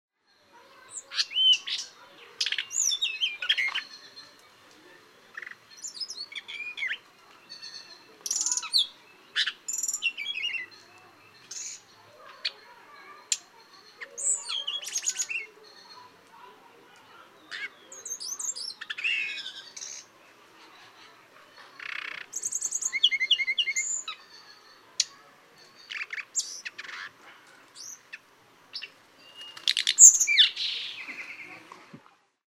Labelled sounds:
Blue-throated Blue Flycatcher (Cyornis rubeculoides)
- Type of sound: Song
- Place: Baijnath, Uttarakhand, India
- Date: 2019-04-15 18:00